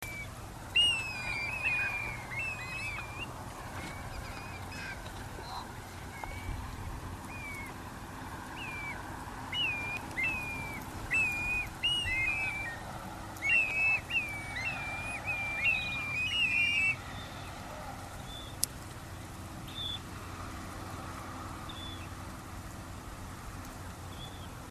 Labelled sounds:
Grey Plover (Pluvialis squatarola)
- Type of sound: call
- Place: PN Ria Formosa--salinas do Ramalhete (near Faro), Faro, Faro, Portugal
- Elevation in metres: 0
- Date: 2018-08-27 18:47